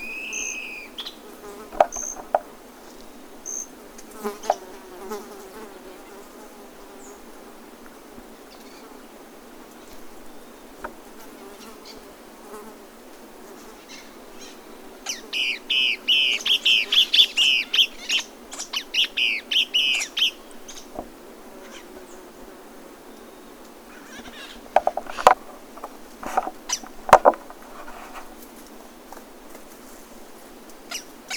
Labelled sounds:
Yellow-bellied Elaenia (Elaenia flavogaster)